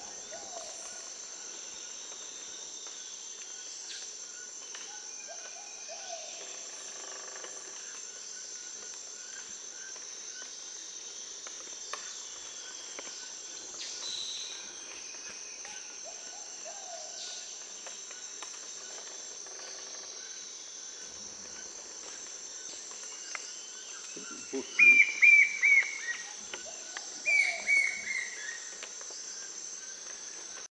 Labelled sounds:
Cream-colored Woodpecker (Celeus flavus)